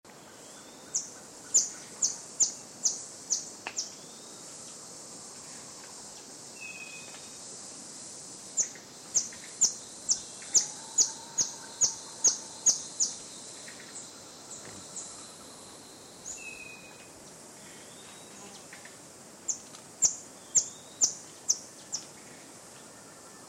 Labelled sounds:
Checker-throated Stipplethroat (Epinecrophylla fulviventris)
- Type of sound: song
- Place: RNA El Paujil, Serrania de las Quinchas, Santander, Colombia
- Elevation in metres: 350
- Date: 2007-04-24
- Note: response to playback of its own call